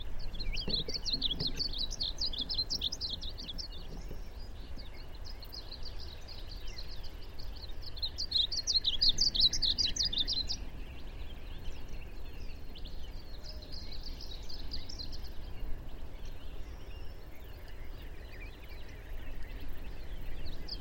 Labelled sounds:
Varied Bunting (Passerina versicolor)
- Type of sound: song
- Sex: male
- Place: General Bravo, Nuevo León, Mexico
- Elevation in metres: 260
- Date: 2017-05-11 08:00